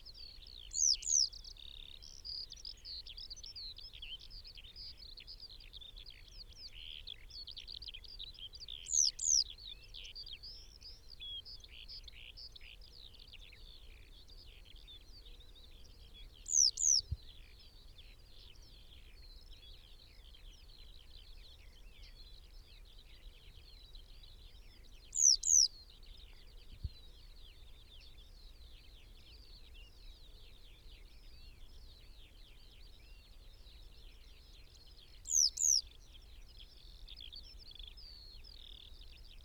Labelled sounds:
Western Yellow Wagtail (Motacilla flava)